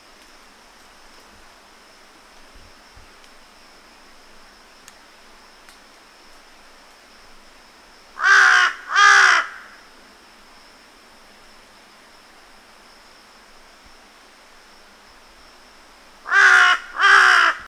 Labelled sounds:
Large-billed Crow (Corvus macrorhynchos)
- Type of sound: call